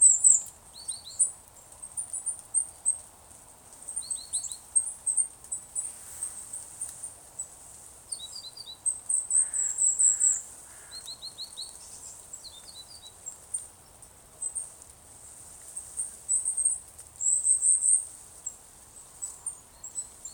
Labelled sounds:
Goldcrest (Regulus regulus)
- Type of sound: call